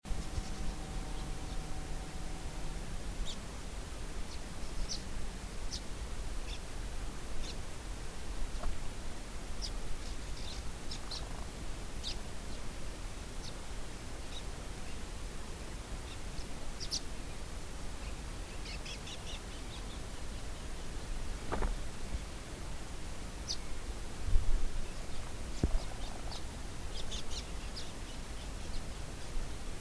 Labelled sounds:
Scaly-feathered Weaver (Sporopipes squamifrons)
- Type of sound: call
- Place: Graaff-Reinet, Western District, Eastern Cape, South Africa
- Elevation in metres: 650
- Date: 2016-03-07 07:30